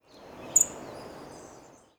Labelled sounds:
Red Fody (Foudia madagascariensis)
- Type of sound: call
- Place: Forêt Domaniale de Saint-Paul, Saint-Paul, Reunion Island, France
- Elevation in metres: 10
- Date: 2017-09-25 07:30